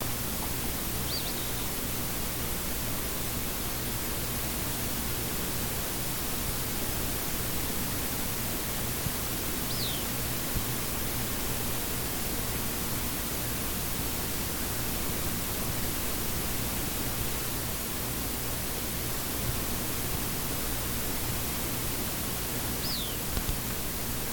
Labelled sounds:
Caribbean Elaenia (Elaenia martinica)
- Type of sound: call, song
- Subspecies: riisii
- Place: Guanica Forest, Puerto Rico
- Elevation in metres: 20
- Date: 1994-04-27